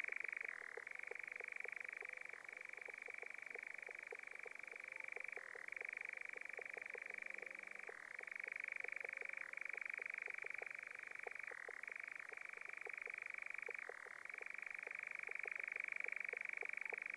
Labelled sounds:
European Nightjar (Caprimulgus europaeus)
- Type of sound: song